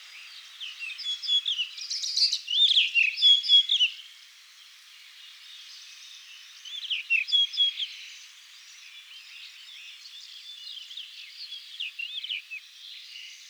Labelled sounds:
Blue Rock Thrush (Monticola solitarius)
- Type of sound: song
- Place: Arrondissement de Prades (near Vinça), Pyrénées-Orientales, Occitanie, Ravin Vinça, France
- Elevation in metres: 340
- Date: 2021-06-12 11:47